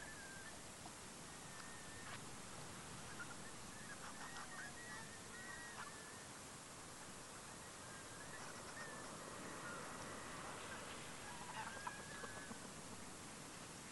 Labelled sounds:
Eurasian Whimbrel (Numenius phaeopus)
- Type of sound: chatter